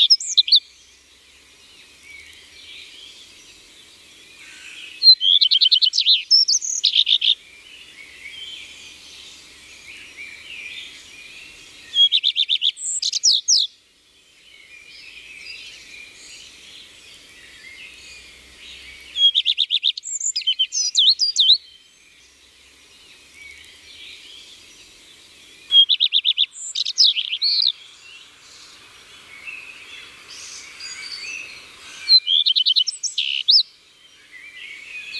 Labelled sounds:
Common Redstart (Phoenicurus phoenicurus)
- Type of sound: song